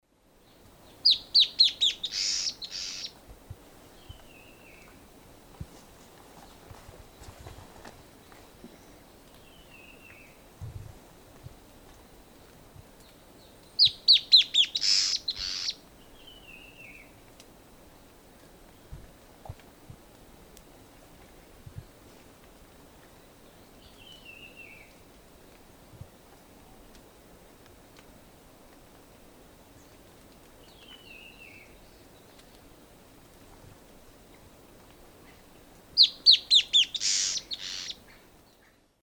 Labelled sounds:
Streak-headed Antbird (Drymophila striaticeps)
- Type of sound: song
- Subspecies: striaticeps
- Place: Napo: 'Cabañas San Isidro', 1-2 km SW Cosanga, Ecuador
- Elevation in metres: 2050